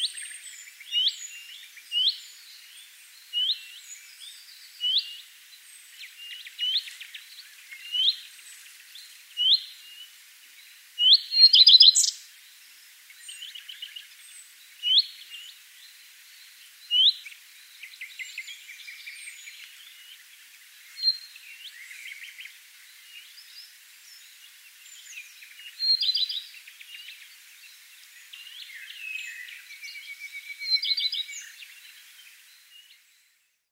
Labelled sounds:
Common Redstart (Phoenicurus phoenicurus)
- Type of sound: alarm call